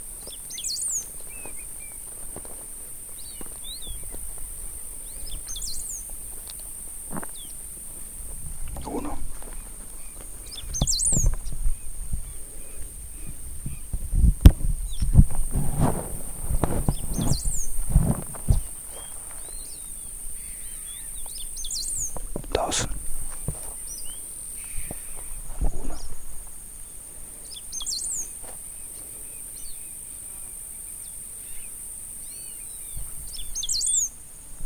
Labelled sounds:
Ibera Seedeater (Sporophila digiacomoi)